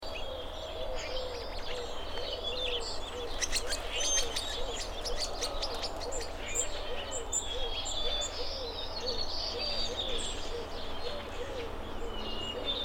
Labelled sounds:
White-crowned Sparrow (Zonotrichia leucophrys)
- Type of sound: call, song
- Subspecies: gambelii
- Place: Chaplin, SK, Canada
- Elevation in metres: 670
- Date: 2013-05-11 07:55
- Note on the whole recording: Migrants. Recorded on a Marantz PMD661 recorder using a Sennheiser ME66 microphone